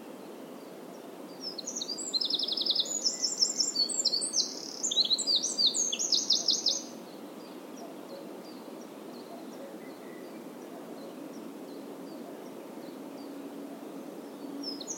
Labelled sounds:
Eurasian Wren (Troglodytes troglodytes)
- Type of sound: song